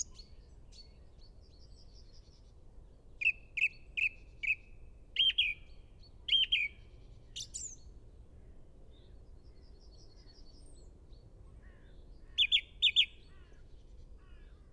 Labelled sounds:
Song Thrush (Turdus philomelos)
- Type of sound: song
- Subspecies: clarkei
- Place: Ryedale District (near West Heslerton), North Yorkshire, England, United Kingdom
- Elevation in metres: 170
- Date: 2018-03-28 06:27